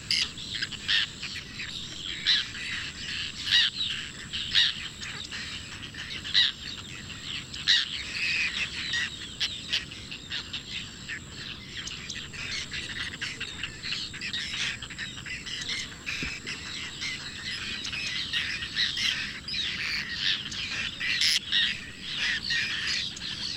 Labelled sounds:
Whiskered Tern (Chlidonias hybrida)